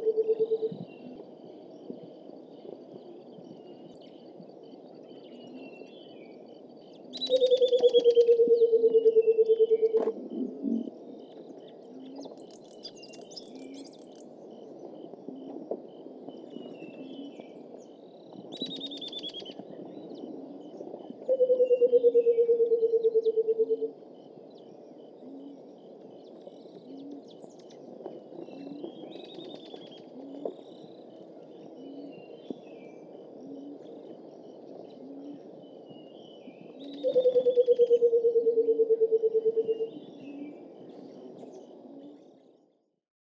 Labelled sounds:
White-browed Coucal (Centropus superciliosus)
- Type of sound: song